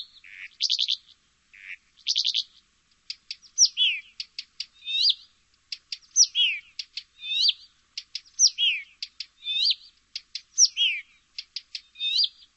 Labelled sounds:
Blyth's Reed Warbler (Acrocephalus dumetorum)
- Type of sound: song